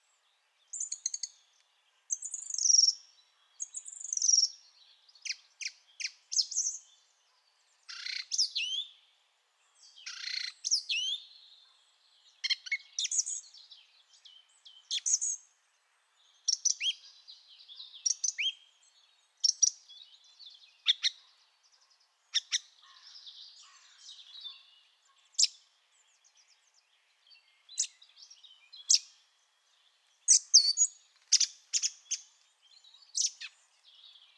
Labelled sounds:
Song Thrush (Turdus philomelos)
- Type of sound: song
- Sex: male
- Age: adult
- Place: Arrondissement de Bernay (near Honguemare-Guenouville), Eure, Normandie, France
- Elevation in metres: 120
- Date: 2022-04-14 21:20
- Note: Mare B140, Hongueville-Guenouville